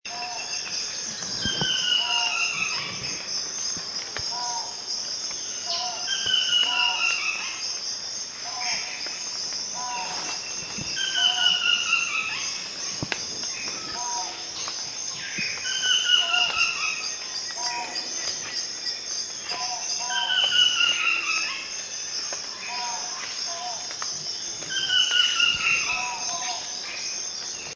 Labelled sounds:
Buff-throated Foliage-gleaner (Automolus ochrolaemus)
- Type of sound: song
- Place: Novo Progresso, state of Pará, Brazil
- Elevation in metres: 100
- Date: 2008-08-28 07:00